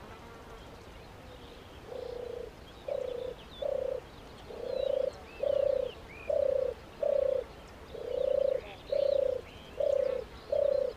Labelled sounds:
European Turtle Dove (Streptopelia turtur)
- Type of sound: song